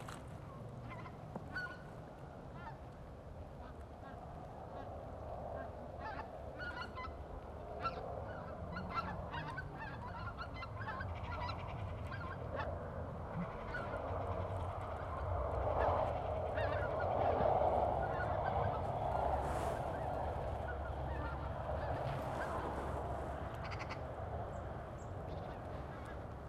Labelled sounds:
Greater White-fronted Goose (Anser albifrons)
- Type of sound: flight call
- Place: Zaporozhets', Zaporiz'kyi district, Zaporizhia Oblast, Ukraine
- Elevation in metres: 50
- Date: 2023-11-07 15:00